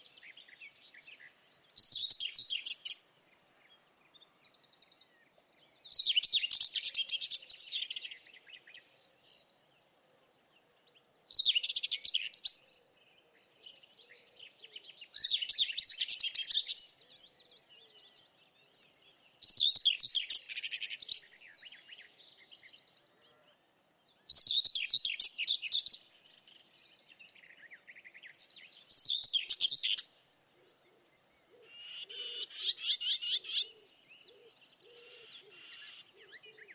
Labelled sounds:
Common Whitethroat (Curruca communis)
- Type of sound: song